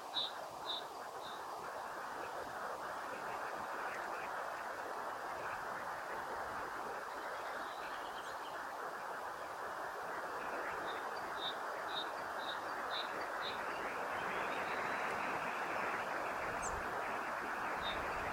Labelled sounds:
Semicollared Flycatcher (Ficedula semitorquata)
- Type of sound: song